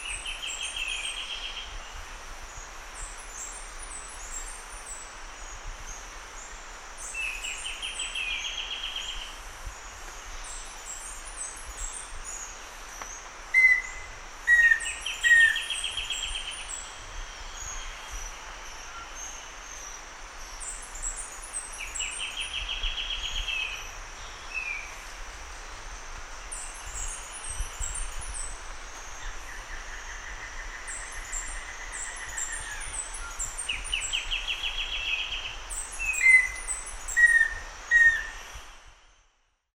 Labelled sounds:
Black-faced Antthrush (Formicarius analis)
- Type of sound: song